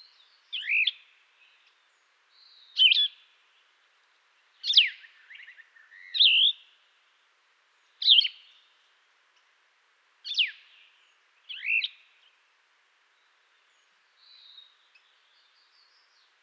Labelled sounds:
Plumbeous Vireo (Vireo plumbeus)
- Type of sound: song